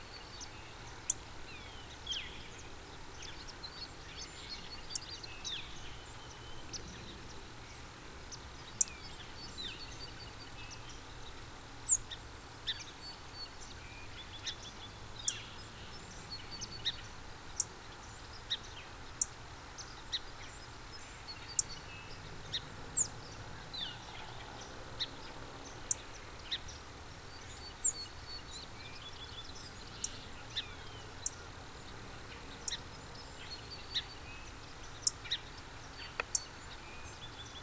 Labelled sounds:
Field Sparrow (Spizella pusilla)
- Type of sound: alarm call, flight call
- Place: Bensalem Township (near Riverside), Burlington County, New Jersey, United States
- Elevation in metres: 10
- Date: 2023-10-14 07:13